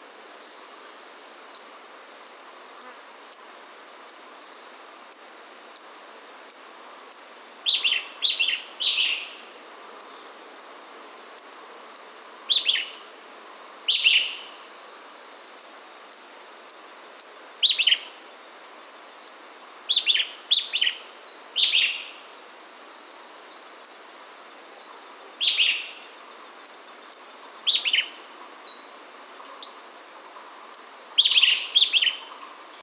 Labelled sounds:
Grey-bellied Tesia (Tesia cyaniventer)
- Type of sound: call